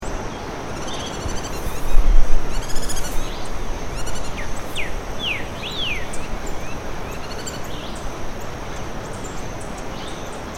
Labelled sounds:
Apical Flycatcher (Myiarchus apicalis)
- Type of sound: song
- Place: Sabanalarga, Antioquia, Colombia
- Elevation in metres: 750
- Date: 2017-06-18 08:00
- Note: Same male as XC405882, Fourth cut. 3 minutes after third cut